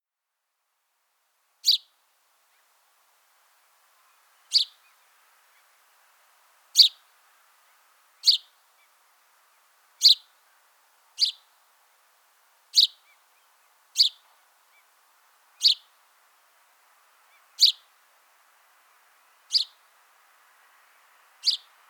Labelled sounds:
House Sparrow (Passer domesticus)
- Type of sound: song
- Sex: male
- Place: Levanger, Levanger, Nord-Trøndelag, Norway
- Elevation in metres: 20
- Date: 2015-04-28 06:00